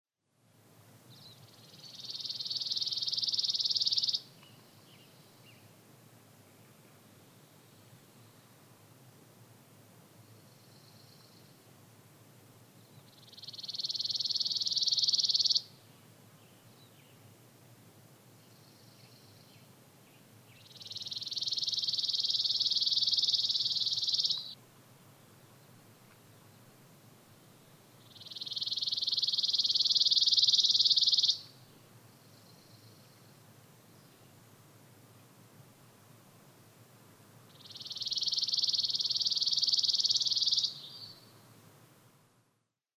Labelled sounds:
Dark-eyed Junco (Junco hyemalis)
- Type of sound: song
- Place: FS9712 near Liberty, WA, United States
- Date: 2012-07-21 09:00